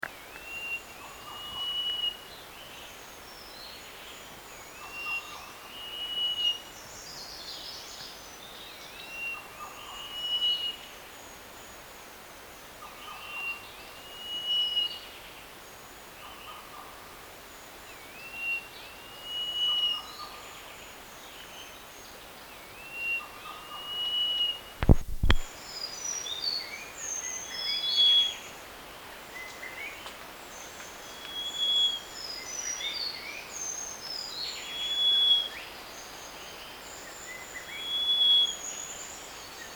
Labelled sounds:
Crossley's Vanga (Mystacornis crossleyi)
- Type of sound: song
- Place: Ranomafana National Park, Madagascar
- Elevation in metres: 900
- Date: 1993-10-20 07:00
- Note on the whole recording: Previously published on AVoCet as AV10335. Certainty: 100%. ID determined by: not specifically indicated; recordist normally sees birds recorded and indicates if any question; familiar. GPS: Google Earth. Habitat: secondary logged guava forest